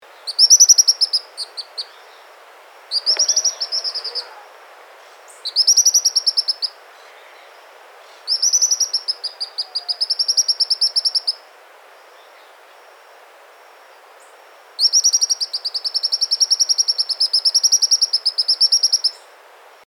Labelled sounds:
Tropical Kingbird (Tyrannus melancholicus)
- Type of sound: song
- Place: Rio Kukenan camp on the way to Cerro Roraima, Bolivar, Venezuela
- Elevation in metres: 1600
- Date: 2008-07-06 07:50